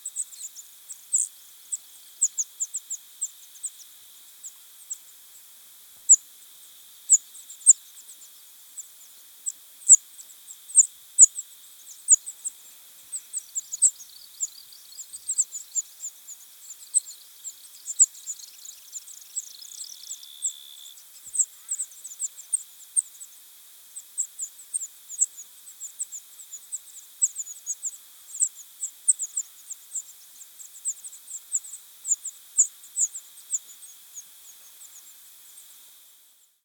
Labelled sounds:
White-winged Fairywren (Malurus leucopterus)